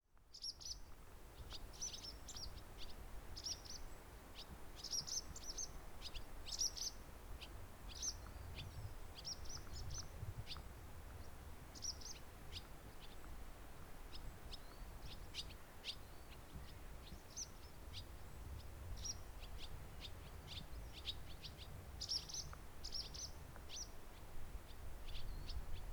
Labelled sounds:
Barn Swallow (Hirundo rustica)
- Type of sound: alarm call, flight call
- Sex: female, male, uncertain
- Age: adult, juvenile
- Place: Rùm, Highland Council, Scotland, United Kingdom
- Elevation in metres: 50
- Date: 2021-08-30 11:00